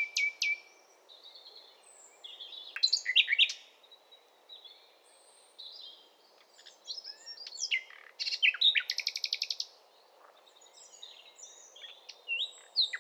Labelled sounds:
Common Nightingale (Luscinia megarhynchos)
- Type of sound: song